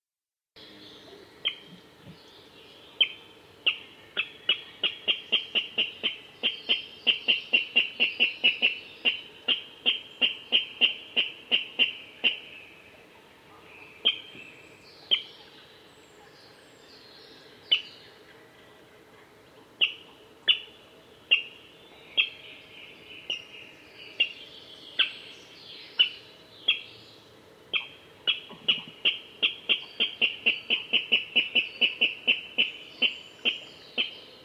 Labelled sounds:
Water Rail (Rallus aquaticus)
- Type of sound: call
- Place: Stawy Milickie (Milicz ponds), Milicz, Silesia, Poland
- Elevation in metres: 110
- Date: 2008-06-20 21:03